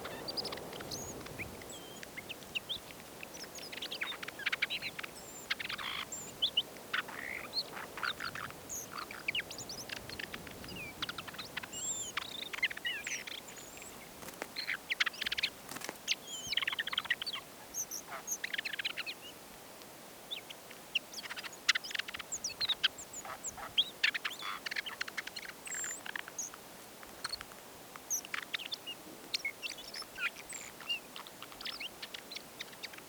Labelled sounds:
Tristram's Warbler (Curruca deserticola)
- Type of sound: subsong